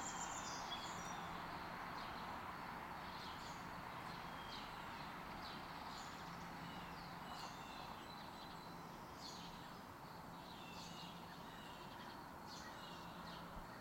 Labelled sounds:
Song Sparrow (Melospiza melodia)
- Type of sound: song